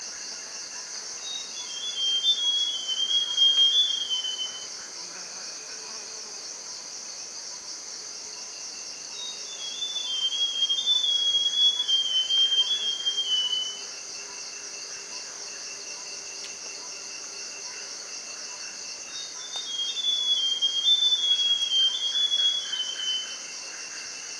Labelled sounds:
Forest Scrub Robin (Cercotrichas leucosticta)
- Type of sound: song
- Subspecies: leucosticta
- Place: Atewa Range, Ghana
- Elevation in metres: 800
- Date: 2014-02-22 15:00